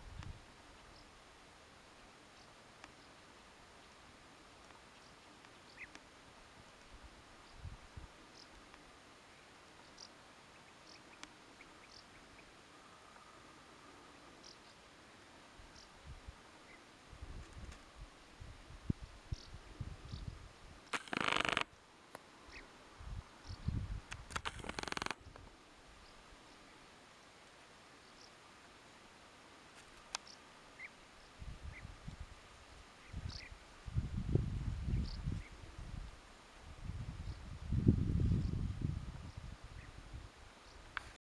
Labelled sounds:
European Bee-eater (Merops apiaster)
- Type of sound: flight call